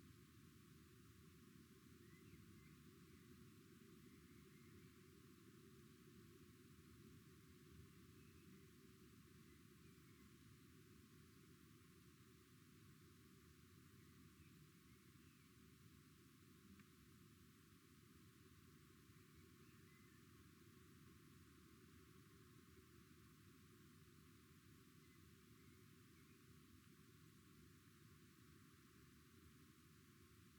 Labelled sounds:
Common Blackbird (Turdus merula)
- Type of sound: dawn song